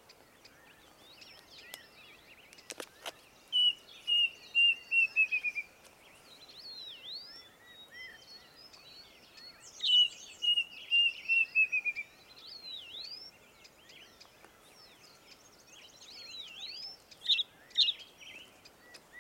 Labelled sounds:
Plaintive Cuckoo (Cacomantis merulinus)